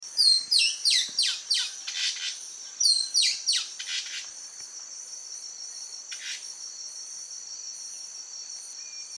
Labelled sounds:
Green-and-rufous Kingfisher (Chloroceryle inda)
- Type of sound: song
- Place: Trois roi river, Macouria, French Guiana
- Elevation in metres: 3
- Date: 2010-01-26